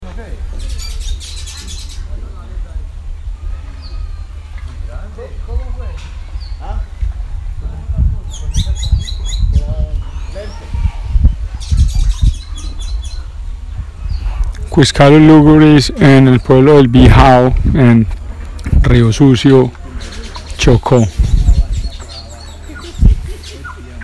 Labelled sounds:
Carib Grackle (Quiscalus lugubris)
- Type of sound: song
- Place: Resguardo Juin Puhbuur, PNN Katíos, Riosucio, Chocó, Colombia
- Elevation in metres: 20
- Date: 2018-02-03 12:00
- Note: at Vijao village below Juin Puhbuur